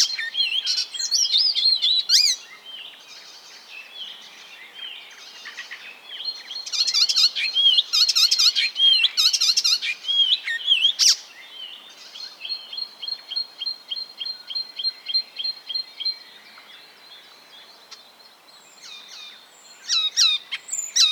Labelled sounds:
Icterine Warbler (Hippolais icterina)